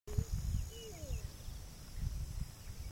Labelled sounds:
Lesser Roadrunner (Geococcyx velox)
- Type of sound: song
- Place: Laguna El Pedregal, Honduras
- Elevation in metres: 1500
- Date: 2018-04-28 09:30